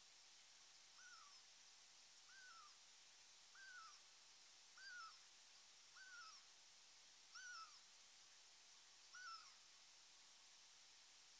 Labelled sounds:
Great Spotted Cuckoo (Clamator glandarius)
- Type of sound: nocturnal flight call
- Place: Garraf (near Vilanova i la Geltrú), Barcelona, Catalunya, Spain
- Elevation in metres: 20
- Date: 2020-03-28 00:00